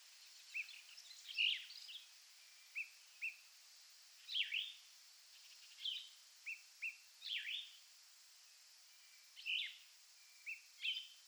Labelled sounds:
Greater Pewee (Contopus pertinax)
- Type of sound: call